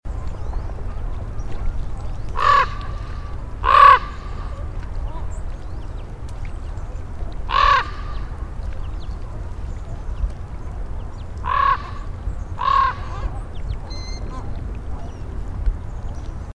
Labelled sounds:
Northern Raven (Corvus corax)
- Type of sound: call
- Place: Rocky Point Bird Observatory, Metchosin, Vancouver Island, BC, Canada
- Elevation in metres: 10
- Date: 2012-08-13 09:42